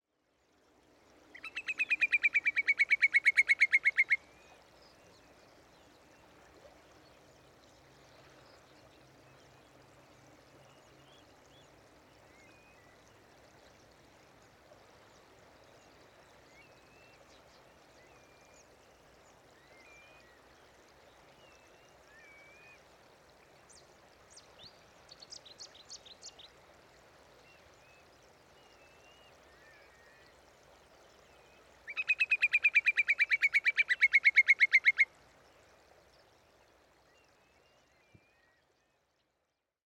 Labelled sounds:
Eurasian Whimbrel (Numenius phaeopus)
- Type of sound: call
- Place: L'Aiguillon-la-Presqu'ile, Vendée, Pays de la Loire, France
- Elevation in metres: 0
- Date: 2023-04-27 13:48